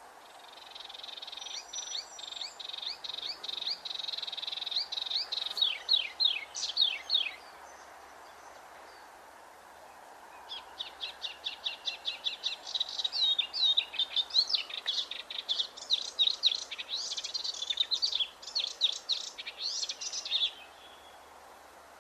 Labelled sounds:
Melodious Warbler (Hippolais polyglotta)